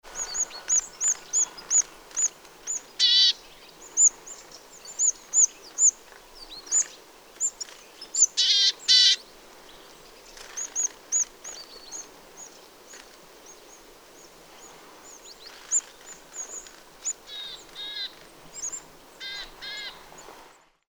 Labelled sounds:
Willow Tit (Poecile montanus)
- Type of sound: flight call
- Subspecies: montanus
- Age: adult
- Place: Mylovan', chełmski, Lubelskie, Poland
- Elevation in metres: 170
- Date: 2021-01-01 13:00